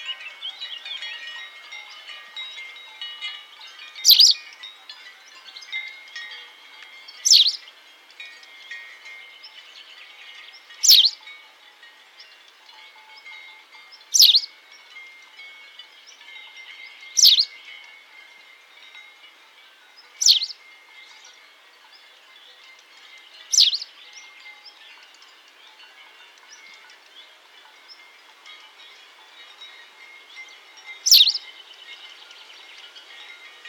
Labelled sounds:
White Wagtail (Motacilla alba)
- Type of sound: call